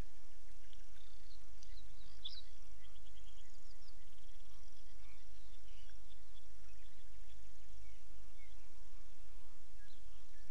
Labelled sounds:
Common Snipe (Gallinago gallinago)
- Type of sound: call